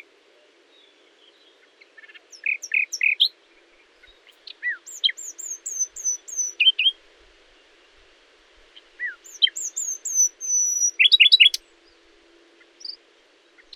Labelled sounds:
Common Nightingale (Luscinia megarhynchos)
- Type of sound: song